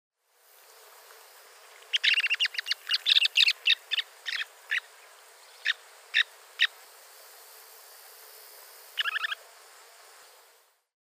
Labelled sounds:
Semipalmated Sandpiper (Calidris pusilla)
- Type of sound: call, flight call
- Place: Biolab Road, Canaveral National Seashore, Brevard County, Florida, United States
- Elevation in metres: 0
- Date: 2013-07-25 12:28
- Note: bird starts calling in low hovering flight in first half of recording and then calls from ground